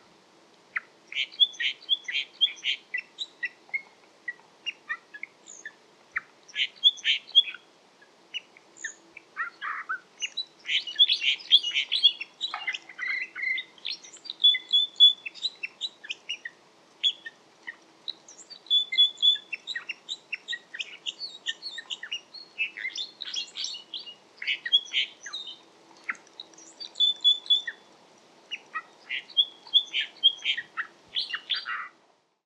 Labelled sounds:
Parrot Crossbill (Loxia pytyopsittacus)